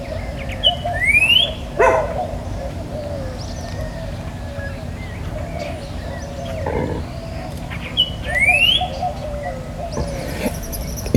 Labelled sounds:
Cinnamon-bellied Saltator (Saltator grandis)
- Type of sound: song
- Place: El Chalaton, Álamos, Álamos Municipality, Sonora, Mexico
- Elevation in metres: 400
- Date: 2022-08-10 06:30